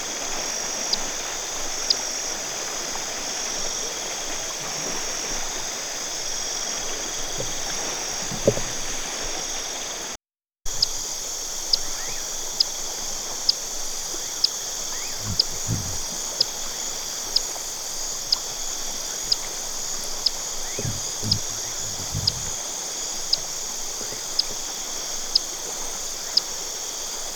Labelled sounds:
Ladder-tailed Nightjar (Hydropsalis climacocerca)